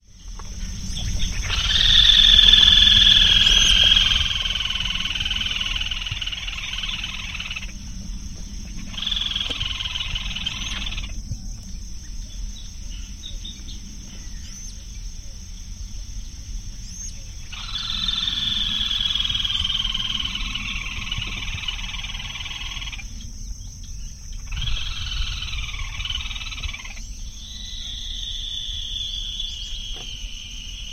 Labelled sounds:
Rufous-sided Crake (Laterallus melanophaius)
- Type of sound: song
- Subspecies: melanophaius
- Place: Antonina, Parana, Brazil
- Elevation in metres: 70
- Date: 2013-11-03 07:00
- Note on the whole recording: Two birds duetting, marsh, the coordinates are not accurate